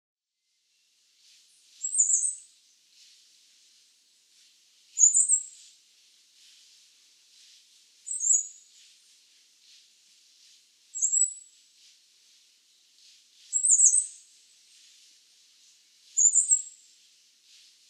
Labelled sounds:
Wrenthrush (Zeledonia coronata)
- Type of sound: song
- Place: Sendero los Quetzales (Cerro Punta side), Panama
- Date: 2015-03-02 8:00